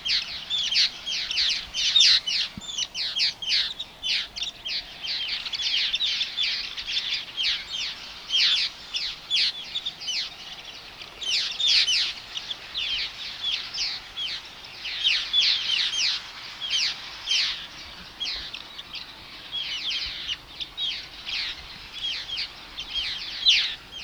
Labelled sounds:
South African Cliff Swallow (Petrochelidon spilodera)
- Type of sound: call